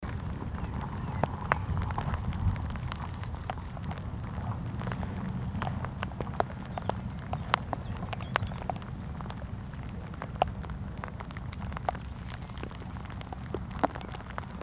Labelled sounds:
Corn Bunting (Emberiza calandra)
- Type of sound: song
- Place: Zalishchyts'kyi district, Ternopil's'ka oblast, Ukraine
- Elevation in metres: 240
- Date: 2018-06-17 17:30